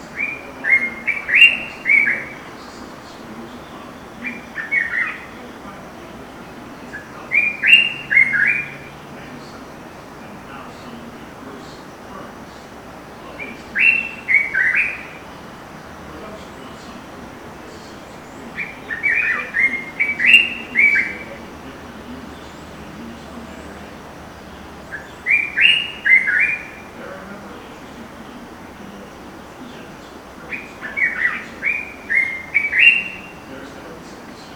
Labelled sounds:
Dark-capped Bulbul (Pycnonotus tricolor)
- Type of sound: song